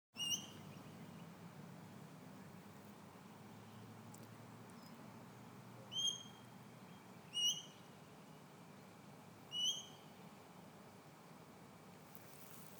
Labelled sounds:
Australian King Parrot (Alisterus scapularis)
- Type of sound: call
- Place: Madgwick, New South Wales, Australia
- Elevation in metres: 1000
- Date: 2015-04-09 14:30